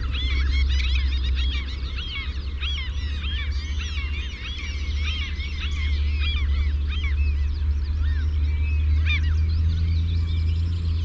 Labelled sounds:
Common Gull (Larus canus)